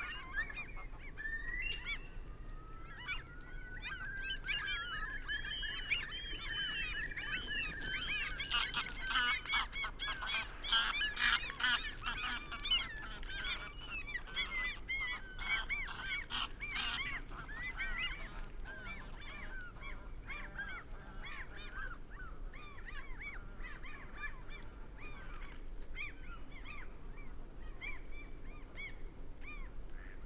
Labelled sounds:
Eurasian Curlew (Numenius arquata)